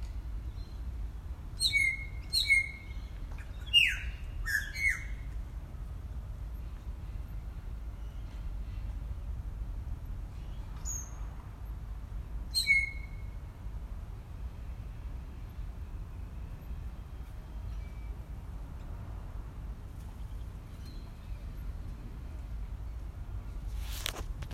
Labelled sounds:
Australasian Figbird (Sphecotheres vieilloti)
- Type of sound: call